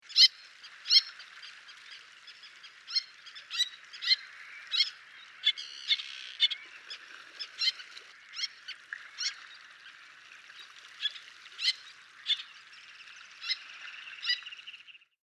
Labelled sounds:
Little Tern (Sternula albifrons)
- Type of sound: call
- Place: Nummer Een, Zeeland, Netherlands
- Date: 2009-05-01 14:20